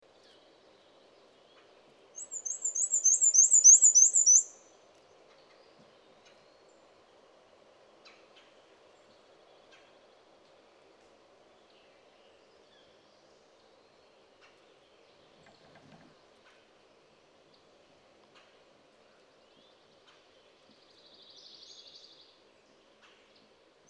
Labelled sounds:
Black-and-white Warbler (Mniotilta varia)
- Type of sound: song
- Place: Holly Springs, Marshall County, Mississippi, United States
- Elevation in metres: 140
- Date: 2016-04-25 10:30
- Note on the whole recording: seen foraging in mid story pine area near lake. actively foraging while singing